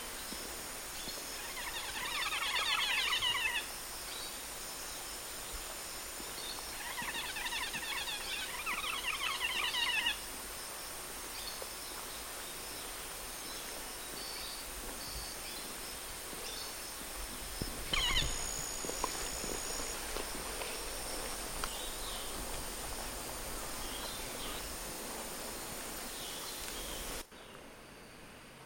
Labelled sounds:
Wallacean Cuckooshrike (Coracina personata)